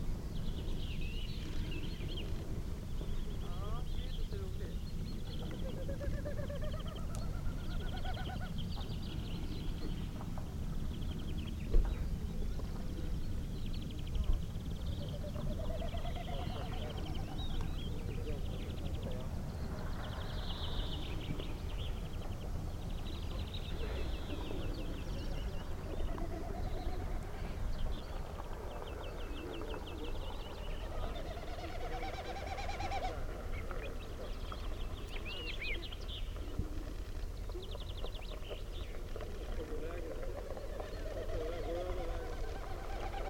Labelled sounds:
Wilson's Snipe (Gallinago delicata)
- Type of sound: song